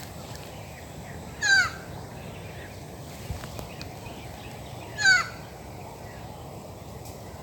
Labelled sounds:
Helmeted Friarbird (Philemon buceroides)
- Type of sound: call
- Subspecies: gordoni
- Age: adult
- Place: Charles Darwin University, Darwin Municipality, Northern Territory, Australia
- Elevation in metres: 10
- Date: 2021-06-19 07:43
- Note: vocalisations given from treetop